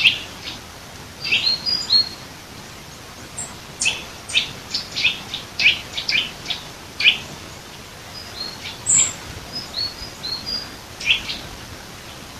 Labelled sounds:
Coal Tit (Periparus ater)
- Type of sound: song